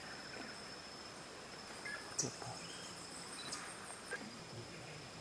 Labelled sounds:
Grey-headed Tanager (Eucometis penicillata)
- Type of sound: call, song
- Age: adult
- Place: Parque Estadual da Serra Dourada, Mossâmedes, Goiás, Brazil
- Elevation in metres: 950
- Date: 2023-12-23 7:18
- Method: in the hand